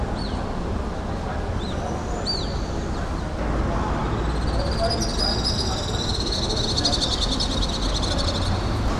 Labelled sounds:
Alpine Swift (Tachymarptis melba)
- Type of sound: call
- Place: Baden-Württemberg, Stuttgart, Tagblatt-Turm, Germany
- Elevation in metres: 260
- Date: 2017-07-09 08:00